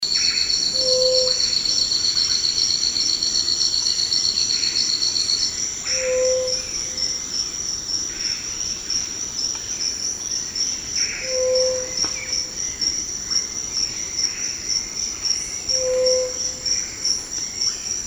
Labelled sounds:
Grey-fronted Dove (Leptotila rufaxilla)
- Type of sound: song
- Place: Reserva Extrativista Alto Juruá. Foz do Tejo, Brazil
- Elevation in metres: 220
- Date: 1999-09-27 07:55
- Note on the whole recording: beside lake in várzea forest